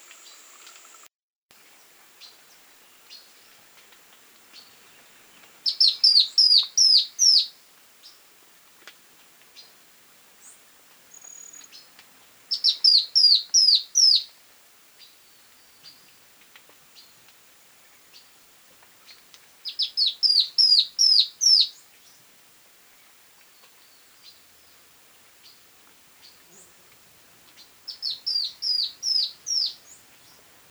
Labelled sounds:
Black-throated Antbird (Myrmophylax atrothorax)
- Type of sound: song